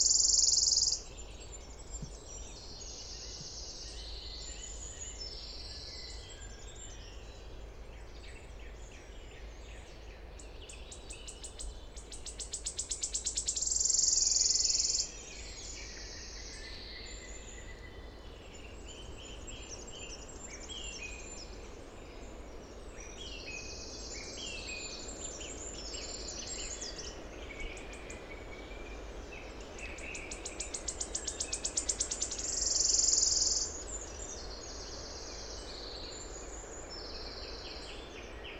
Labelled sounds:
Wood Warbler (Phylloscopus sibilatrix)
- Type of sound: song